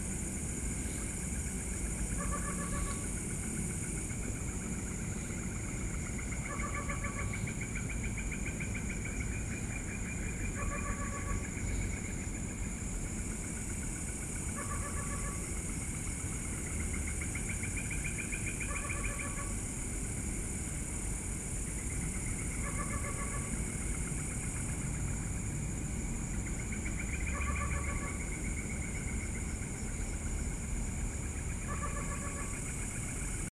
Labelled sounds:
Red-legged Crake (Rallina fasciata)
- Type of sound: song
- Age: adult
- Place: Stapok area of Batu Kawa, Bahagian Kuching, Sarawak, Malaysia
- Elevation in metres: 20
- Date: 2019-12-03 20:56
- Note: Bird was calling from dense undergrowth at night. Same bird as the one in XC554866, XC554867